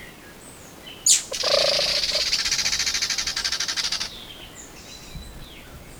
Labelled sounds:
Ceara Gnateater (Conopophaga cearae)
- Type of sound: call
- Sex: male
- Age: adult
- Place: Guaramiranga, Ceará, Brazil
- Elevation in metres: 1000
- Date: 2023-02-19 07:30